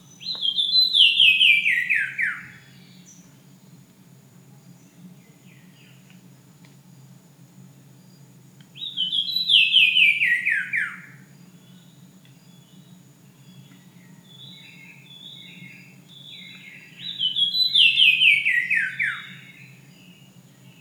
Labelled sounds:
Sumichrast's Wren (Hylorchilus sumichrasti)
- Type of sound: song
- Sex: male
- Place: San Isidro Naranjal, San José Chiltepec, Oaxaca, Mexico
- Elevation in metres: 360
- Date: 2022-09-26 09:00